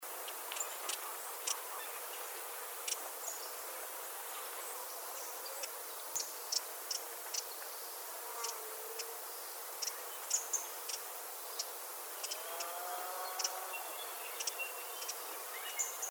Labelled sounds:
Broad-billed Hummingbird (Cynanthus latirostris)
- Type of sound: call
- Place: Ampitheatre near Laguna La Maria, Colima, Mexico
- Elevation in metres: 1450
- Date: 2002-02-20 11:00
- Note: Natural calls from female in semi-humid tropical woodland edge